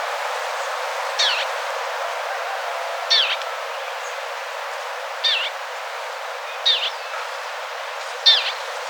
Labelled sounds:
Olive-crowned Yellowthroat (Geothlypis semiflava)
- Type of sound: call
- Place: 7 km west of Lita, Esmeraldas, Ecuador
- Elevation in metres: 750
- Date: 2001-04-06 00:00